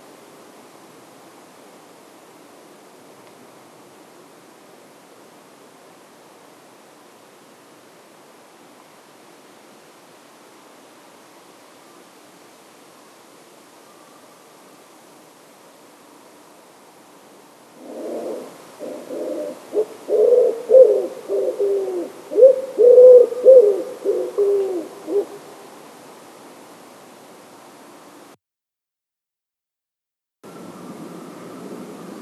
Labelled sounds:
Common Wood Pigeon (Columba palumbus)
- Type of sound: song